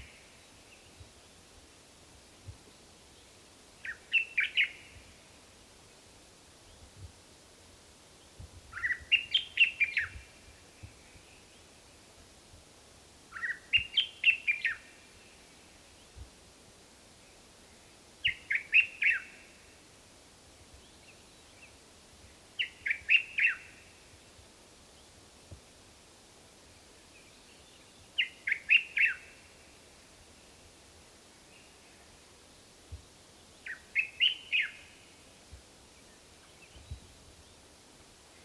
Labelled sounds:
White-spectacled Bulbul (Pycnonotus xanthopygos)
- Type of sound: song